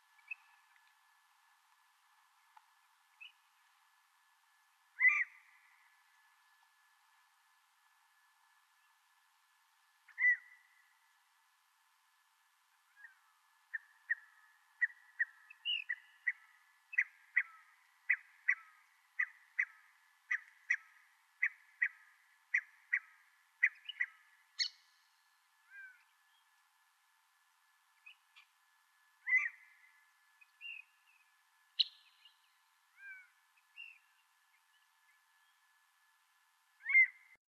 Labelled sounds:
Scaled Quail (Callipepla squamata)
- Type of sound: call, song
- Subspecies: pallida
- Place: Willow Tank, San Simon Valley, Cochise County, Arizona, United States
- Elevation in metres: 1200
- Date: 2009-05-17 07:52
- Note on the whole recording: first recording of this individual; heavy filtering of power line interference